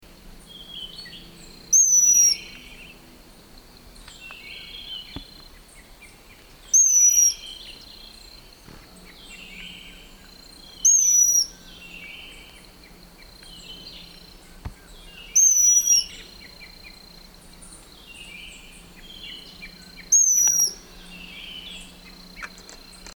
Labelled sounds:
Maroon-belted Chat-Tyrant (Ochthoeca thoracica)
- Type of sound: song
- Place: Sacramento Alto, La Paz, BO, Bolivia
- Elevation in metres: 2500
- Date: 2019-10-02 09:10